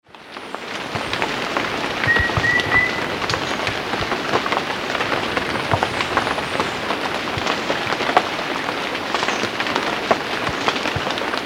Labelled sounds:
Yellow-breasted Antpitta (Grallaria flavotincta)
- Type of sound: song
- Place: Carchi: Chilma, Ecuador
- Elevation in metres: 2175
- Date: 2002-03-09 08:05